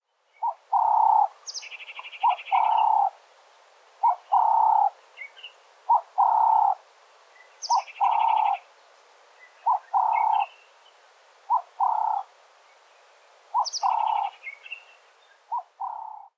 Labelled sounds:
Ring-necked Dove (Streptopelia capicola)
- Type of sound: call
- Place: Klerksdorp (near Orkney), Southern DC, North West, South Africa
- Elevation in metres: 1300
- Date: 2019-08-25 08:30
- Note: Calling from leaking pipe on mine property